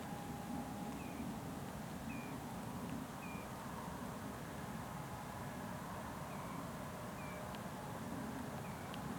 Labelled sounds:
Eurasian Dotterel (Charadrius morinellus)
- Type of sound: flight call
- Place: Letonice, Vyškov, Jihomoravský kraj, Czech Republic
- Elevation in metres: 300
- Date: 2020-09-03 07:26